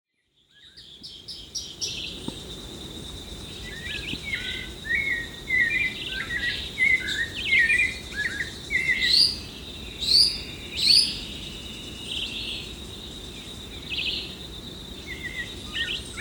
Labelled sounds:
White-necked Thrush (Turdus albicollis)
- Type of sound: song
- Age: adult
- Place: Núcleo Cabuçu - Parque Estadual Cantareira, Guarulhos, São Paulo, Brazil
- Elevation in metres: 800
- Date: 2020-09-17 10:02
- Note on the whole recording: Recorded with cell phone and homemade parabolic. Bird singing at midstory